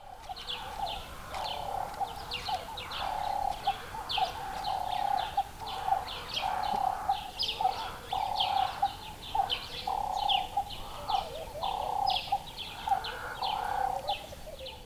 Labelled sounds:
Ring-necked Dove (Streptopelia capicola)
- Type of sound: song
- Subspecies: tropica
- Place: Malealea area, Mafeteng, Lesotho
- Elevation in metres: 1800
- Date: 2014-02-22 07:00